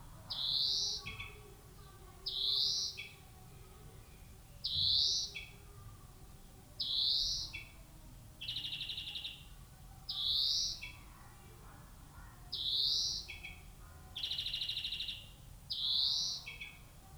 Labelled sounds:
European Greenfinch (Chloris chloris)
- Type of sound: song